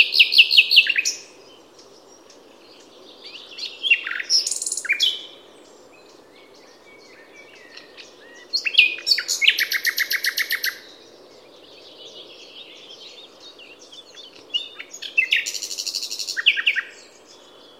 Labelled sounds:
Common Nightingale (Luscinia megarhynchos)
- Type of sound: song